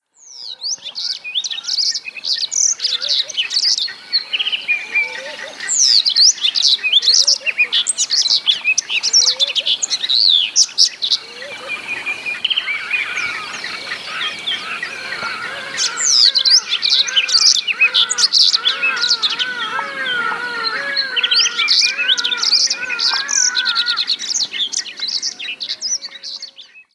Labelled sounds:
Yellow Canary (Crithagra flaviventris)
- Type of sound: song
- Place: Klerksdorp, Southern DC, North West, South Africa
- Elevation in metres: 1400
- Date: 2019-01-16 06:00
- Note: Bird singing from top of tree in thick bush